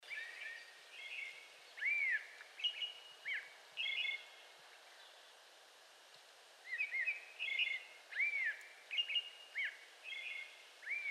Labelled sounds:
White-throated Thrush (Turdus assimilis)
- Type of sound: call, song
- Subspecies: calliphthongus
- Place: Rancho Santa Barbara, Sonora, Mexico
- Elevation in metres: 1200
- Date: 2018-05-11 18:25
- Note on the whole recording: song (distant) and then a call and a call-phrase in the evening